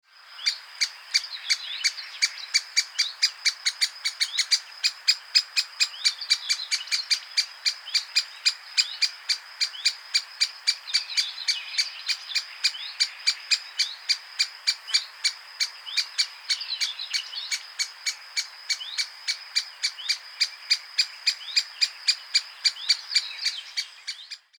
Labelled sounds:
Lesser Spotted Woodpecker (Dryobates minor)
- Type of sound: alarm call
- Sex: female
- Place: Gmina Chorzele (near Chorzele), Przasnysz County, Masovian Voivodeship, Poland
- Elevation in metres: 120
- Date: 2014-05-19 11:30